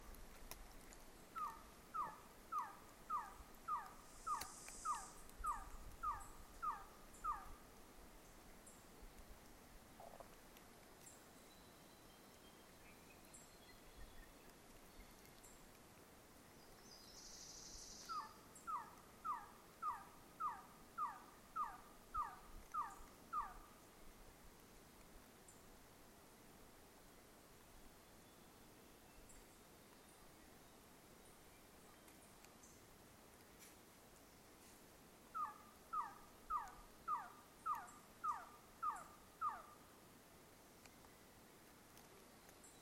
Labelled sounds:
Mountain Trogon (Trogon mexicanus)
- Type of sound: song
- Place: Nevado de Colima, Jalisco, Mexico
- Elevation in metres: 2045
- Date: 2010-05-27 12:47